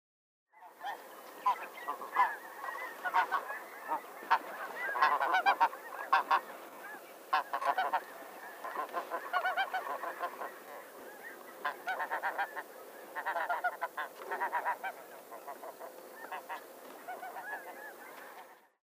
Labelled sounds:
Snow Goose (Anser caerulescens)
- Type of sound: flight call
- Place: Vendel Road, Salton Sea NWR, Brawley, Imperial County, California, United States
- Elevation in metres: -70
- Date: 2013-03-12 15:30
- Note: small flock flying over field